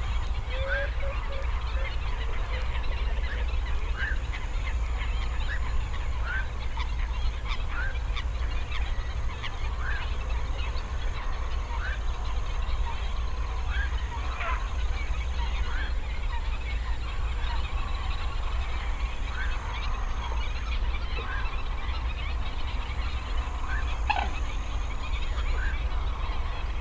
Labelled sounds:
Black-crowned Night Heron (Nycticorax nycticorax)
- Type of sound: flight call